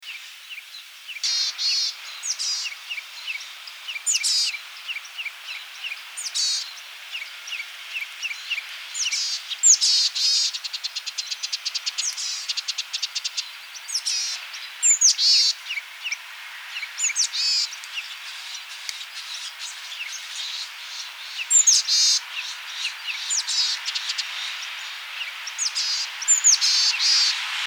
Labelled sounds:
Boreal Chickadee (Poecile hudsonicus)
- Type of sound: call
- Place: Glenn Highway near Eureka Roadhouse (near Palmer), Matanuska-Susitna, Alaska, United States
- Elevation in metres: 950
- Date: 2015-06-10 16:01